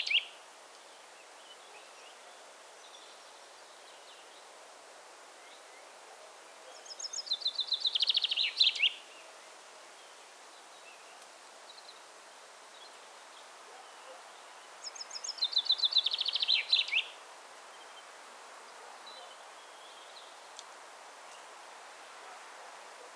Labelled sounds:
Common Chaffinch (Fringilla coelebs)
- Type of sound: song